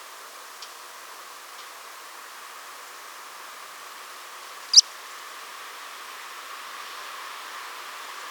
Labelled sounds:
Meadow Pipit (Anthus pratensis)
- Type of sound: nocturnal flight call
- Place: Premià de Mar, Spain
- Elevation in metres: 0
- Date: 2021-11-05 06:00